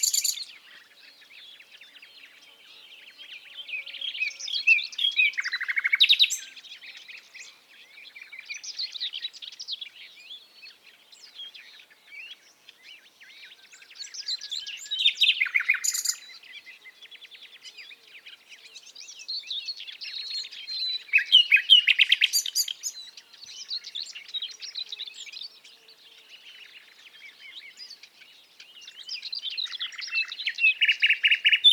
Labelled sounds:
Common Nightingale (Luscinia megarhynchos)
- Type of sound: song